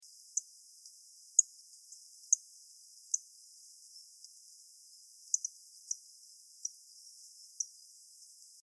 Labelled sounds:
Rustic Bunting (Emberiza rustica)
- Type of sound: call, flight call
- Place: Fredlarna, Sweden
- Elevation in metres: 0
- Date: 2022-09-11 08:10